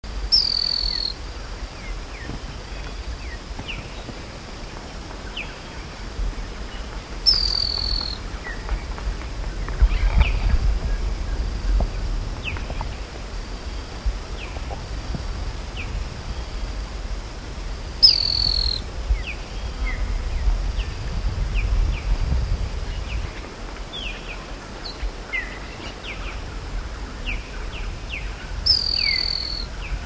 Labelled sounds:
Plain Inezia (Inezia inornata)
- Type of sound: call
- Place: General location in Beni Department, Bolivia
- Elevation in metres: 125
- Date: 1999-07-25
- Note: A bird foraging at mid height, in the edge of densely foliated trees or tall shrubs in a woody savanna